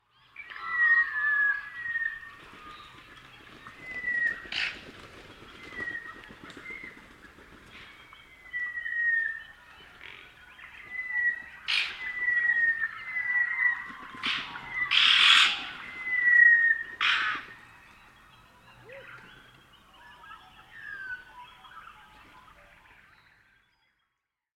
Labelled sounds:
White-winged Chough (Corcorax melanorhamphos)
- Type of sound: call
- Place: Capertee National Park, NSW, Australia
- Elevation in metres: 440
- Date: 2015-08-21 08:30
- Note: Typical whistles and rasping calls from a group